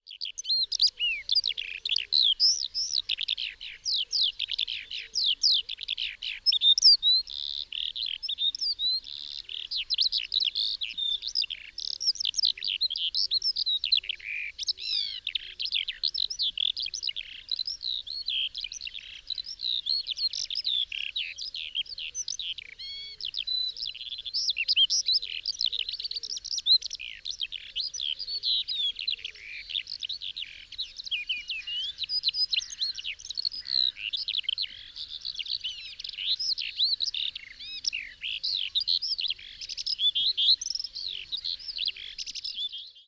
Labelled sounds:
Eurasian Skylark (Alauda arvensis)
- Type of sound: song
- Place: Saint-Michel-en-Brenne, Indre, Centre-Val de Loire, France
- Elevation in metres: 90
- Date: 2017-06-18 06:44
- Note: Tascam DR05 - Wildtronics parabole